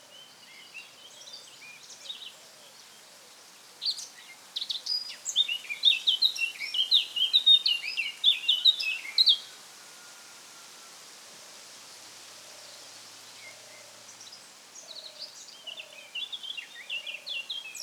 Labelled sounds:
Eurasian Blackcap (Sylvia atricapilla)
- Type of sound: song